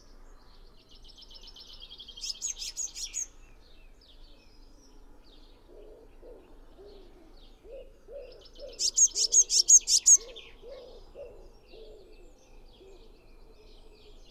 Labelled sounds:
Eurasian Blue Tit (Cyanistes caeruleus)
- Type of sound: call